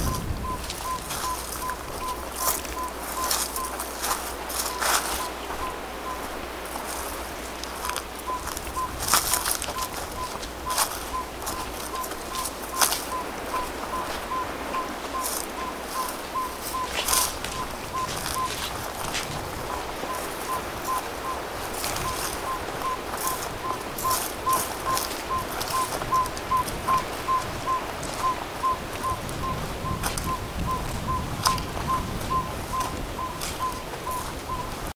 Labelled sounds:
Unspotted Saw-whet Owl (Aegolius ridgwayi)